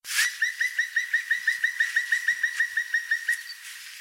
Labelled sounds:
Black Woodpecker (Dryocopus martius)
- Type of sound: call
- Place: Alhagen våtmark, Nynäshamn, Södermanland, Sweden
- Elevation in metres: 20
- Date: 2014-07-21 06:30
- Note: Zoom H6 Intern mics Wetland area